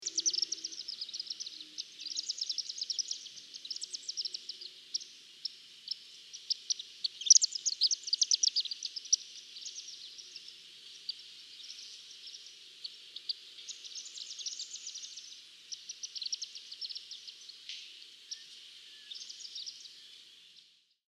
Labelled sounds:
Sick's Swift (Chaetura meridionalis)
- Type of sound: call
- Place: Calilegua NP, Jujuy, Argentina
- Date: 2013-10-20 16:00